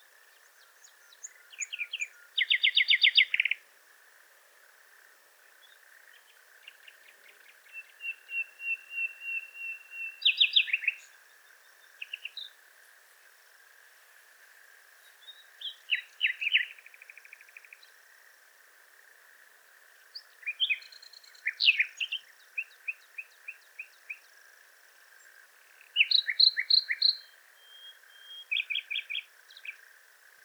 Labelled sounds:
Common Nightingale (Luscinia megarhynchos)
- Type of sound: song